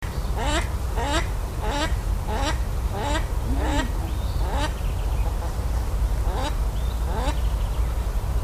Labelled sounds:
Cape Shoveler (Spatula smithii)
- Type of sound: alarm call
- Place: East side of Swartvlei, Southern Cape, South Africa
- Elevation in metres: 2
- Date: 2011-07-12